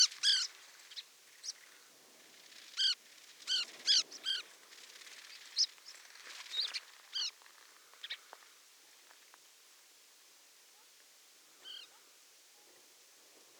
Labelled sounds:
Pere David's Snowfinch (Pyrgilauda davidiana)
- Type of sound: flight call
- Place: Ögiy, Ulziit, Arkhangai, Mongolia
- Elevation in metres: 1300
- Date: 2022-09-09 08:00